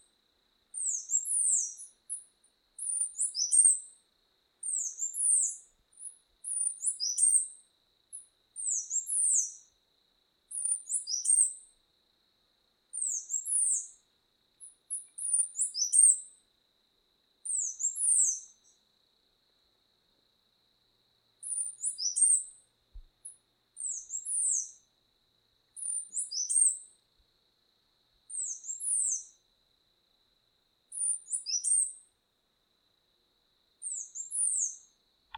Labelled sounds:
White-browed Brushfinch (Arremon torquatus)
- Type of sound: song